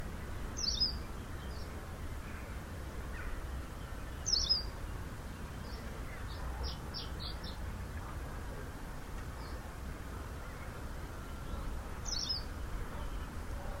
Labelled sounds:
Berthelot's Pipit (Anthus berthelotii)
- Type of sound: song
- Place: La Palma (near Tazacorte), Santa Cruz de Tenerife, Canarias, Spain
- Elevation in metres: 220
- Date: 2007-05-02 10:02
- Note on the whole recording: Location not exact